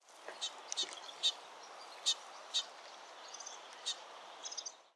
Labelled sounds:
Trumpeter Finch (Bucanetes githagineus)
- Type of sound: call
- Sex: male
- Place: Holmögadd, Västerbottens län, Sweden
- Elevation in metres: 2
- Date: 2020-06-14 10:30
- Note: Feeding on the ground, sometimes calling when taking of flying